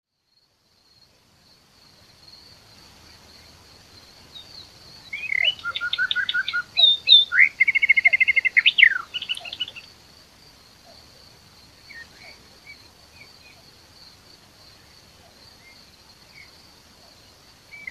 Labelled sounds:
Eastern Orphean Warbler (Curruca crassirostris)
- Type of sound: song
- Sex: male
- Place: Markov kamak, Strelcha, Pazardzhik Province, Bulgaria
- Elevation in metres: 600
- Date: 2016-05-08 18:30